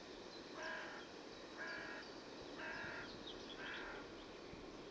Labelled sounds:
Hooded Crow (Corvus cornix)
- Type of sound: flight call
- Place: Tähtvere Parish, Tartu maakond, Estonia
- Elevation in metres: 30
- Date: 2020-07-04 21:00